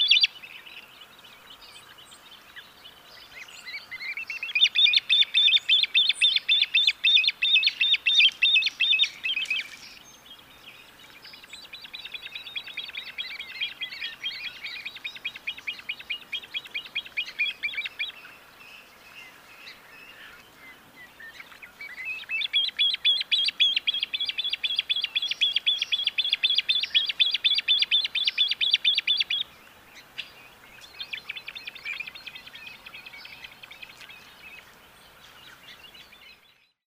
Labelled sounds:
Western Grebe (Aechmophorus occidentalis)
- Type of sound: begging call